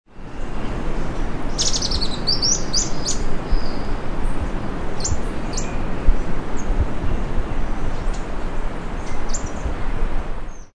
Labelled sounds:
Marble-faced Bristle Tyrant (Pogonotriccus ophthalmicus)
- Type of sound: call, song
- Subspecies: ottonis
- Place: San Pedro, Manu Road, Cusco, Peru
- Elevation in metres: 1400
- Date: 2010-07-02 07:40
- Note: Single song bout, then quiet calls